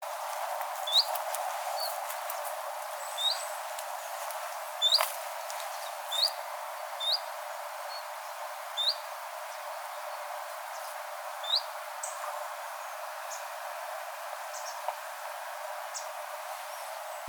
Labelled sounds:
Common Chiffchaff (Phylloscopus collybita)
- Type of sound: call
- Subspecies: abietinus
- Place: Novocheboksarsk, gorod Novocheboksarsk, Chuvashia, Russian Federation
- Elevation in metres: 80
- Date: 2014-09-10 09:00